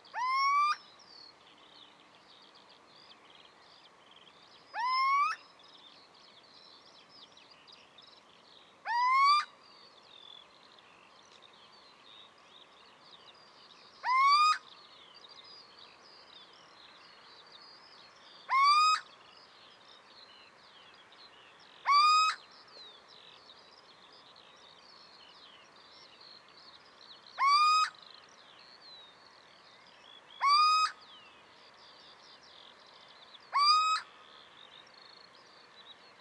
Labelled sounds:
Little Owl (Athene noctua)